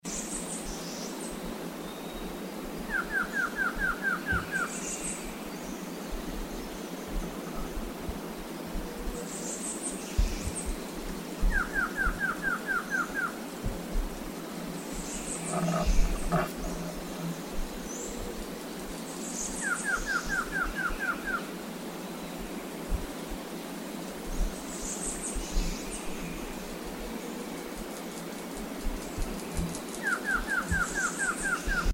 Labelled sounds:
Variable Antshrike (Thamnophilus caerulescens)
- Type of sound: song
- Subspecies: gilvigaster
- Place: Parque Anhanguera, São Paulo - SP, Brazil
- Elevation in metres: 800
- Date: 2010-01-21 10:00